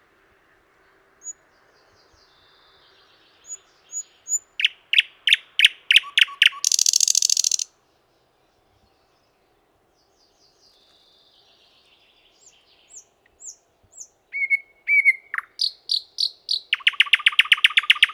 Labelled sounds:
Thrush Nightingale (Luscinia luscinia)
- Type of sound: song